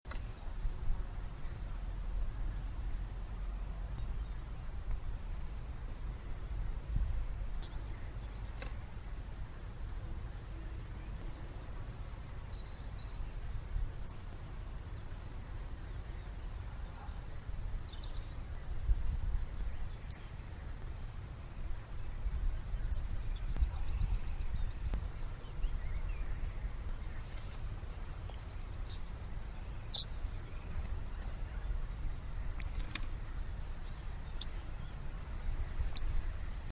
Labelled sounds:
Rock Bunting (Emberiza cia)
- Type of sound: call
- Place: Donões, Montalegre, Vila Real, Portugal
- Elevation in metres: 950
- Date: 2018-07-07 10:21